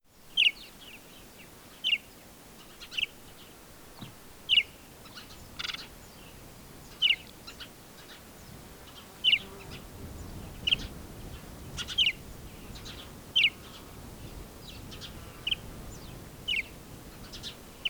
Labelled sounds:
Desert Sparrow (Passer simplex)
- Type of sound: alarm call, call, song
- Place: Bir Soltane, Matmata, Gabès, Tunisia
- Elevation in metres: 190
- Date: 2016-02-18 11:35
- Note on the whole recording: Exemple of song: 00:09 (P. hispaniolensis alarming in the background) - Exemple of call: 02:04,5 (rather dry, reminds a White Wagtail) - Exemple of alarm call: 00:34,5